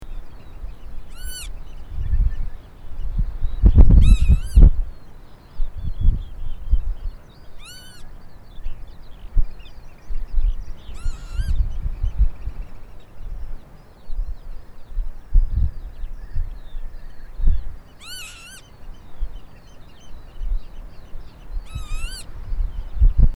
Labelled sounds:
Northern Lapwing (Vanellus vanellus)
- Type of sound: alarm call, flight call
- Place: Foula Airport (near Ham), Shetland Islands, Scotland, United Kingdom
- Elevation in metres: 30
- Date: 2021-06-14 09:30
- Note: Alarm calls from bird mobbing single Arctic Skua (which was perched on the ground)